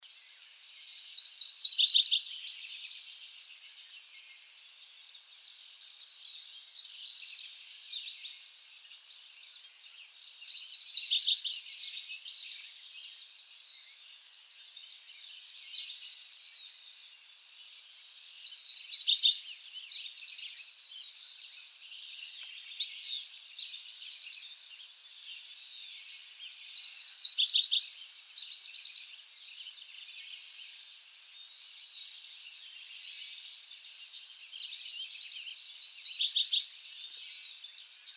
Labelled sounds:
MacGillivray's Warbler (Geothlypis tolmiei)
- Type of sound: song
- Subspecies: monticola
- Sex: male
- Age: adult
- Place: Lower Penstemon CG, South Hills, Idaho, United States
- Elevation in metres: 2000
- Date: 2018-06-13 04:48
- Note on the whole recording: not seen; 6-8 m up in an aspen grove